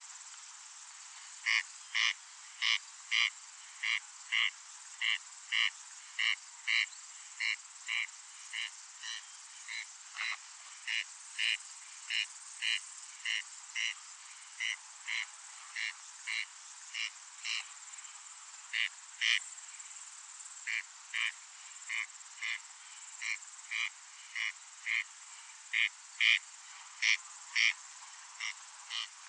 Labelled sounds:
Corn Crake (Crex crex)
- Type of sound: song
- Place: Gmina Białowieża (near Białowieża), hajnowski, podlaskie, Poland
- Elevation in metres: 150
- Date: 2016-07-18 17:00